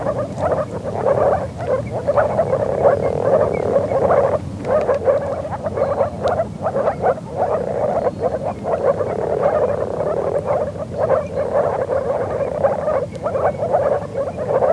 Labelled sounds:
Moor Frog (Rana arvalis)
- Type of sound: advertisement call
- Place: Arrondissement Antwerpen (near Kalmthout), Antwerp, Flanders, Belgium
- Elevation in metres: 10
- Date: 2021-03-03 09:00